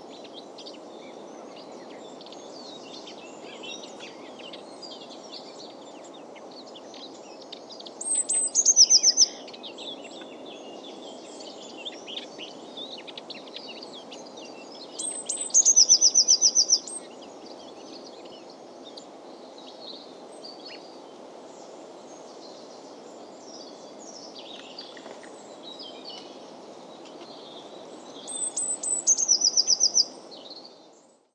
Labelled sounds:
Eurasian Blue Tit (Cyanistes caeruleus)
- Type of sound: song